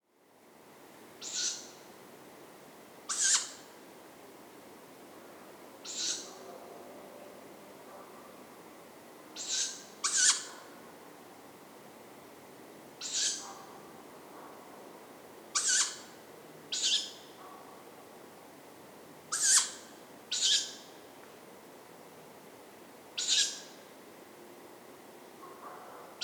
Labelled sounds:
Tawny Owl (Strix aluco)
- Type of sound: begging call
- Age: juvenile
- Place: Gmina Wyry (near Wyry), Powiat mikołowski, Śląskie, Poland
- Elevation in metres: 260
- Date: 2021-05-19 20:15
- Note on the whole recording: Mixed forest, ME 66, Tascam DR-100 MK III. The same birds as XC649889